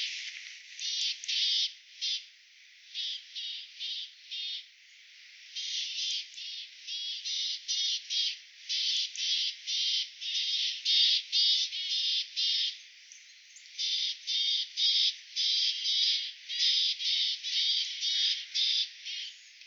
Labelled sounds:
Willow Tit (Poecile montanus)
- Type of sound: call